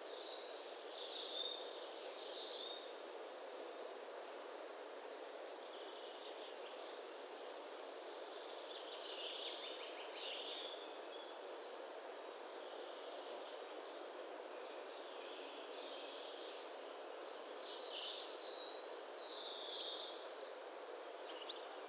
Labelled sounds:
Eurasian Treecreeper (Certhia familiaris)
- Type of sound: call